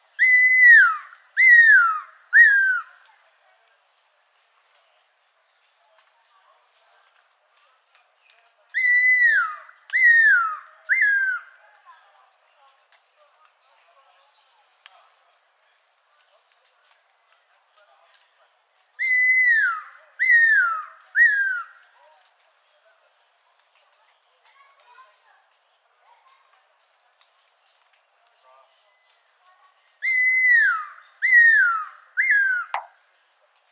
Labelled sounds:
Cuckoo Roller (Leptosomus discolor)
- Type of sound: song
- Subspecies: intermedius
- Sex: male
- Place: Pomoni, Anjouan, Comoros
- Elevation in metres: 460
- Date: 2017-10-15 14:00